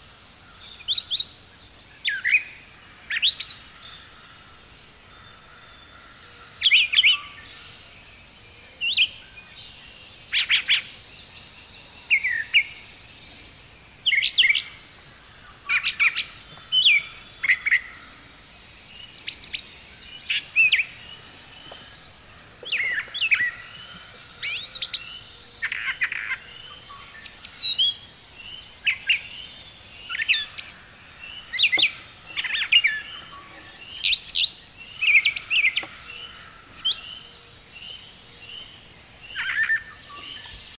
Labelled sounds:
Brown Thrasher (Toxostoma rufum)
- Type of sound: song